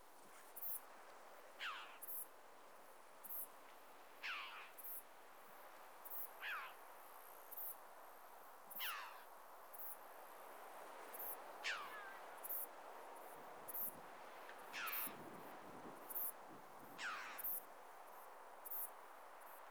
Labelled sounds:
Ephippiger diurnus
- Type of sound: calling song